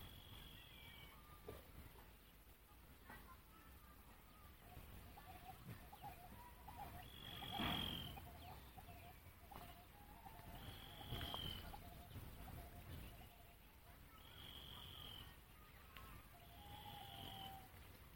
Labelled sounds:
Brubru (Nilaus afer)
- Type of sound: song
- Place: Bumarr, Kiang Central, Lower River, Gambia
- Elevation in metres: 10
- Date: 2016-03-14 8:00